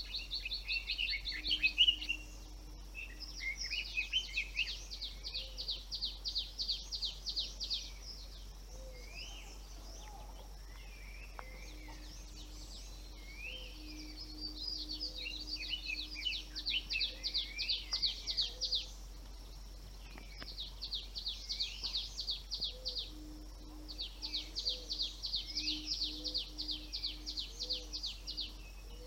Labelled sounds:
Black-eared Shrike-babbler (Pteruthius melanotis)
- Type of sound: song